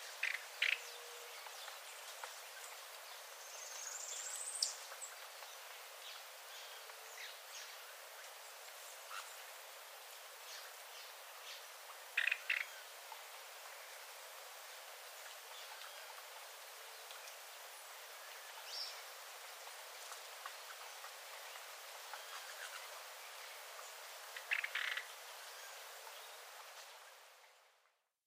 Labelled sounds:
Ochre-faced Tody-Flycatcher (Poecilotriccus plumbeiceps)
- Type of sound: call
- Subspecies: plumbeiceps
- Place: Reserva Ecológica de Guapi Açu (REGUA), RJ, Brazil
- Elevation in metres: 30
- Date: 2015-08-19 09:30